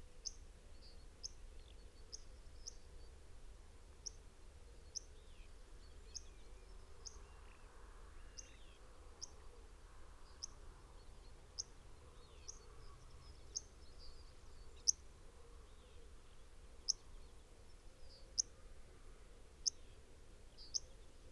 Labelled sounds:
Corn Bunting (Emberiza calandra)
- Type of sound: call